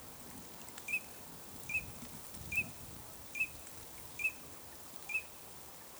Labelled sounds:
Eurasian Teal (Anas crecca)
- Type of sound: call
- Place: Suedsee, Laupheim, Biberach, Tübingen, Baden-Württemberg, Germany
- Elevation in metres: 500
- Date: 2024-01-07 10:07
- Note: Bird calling in the rain. High-Pass-filtered with frequency 300 Hz and roll-off 6 dB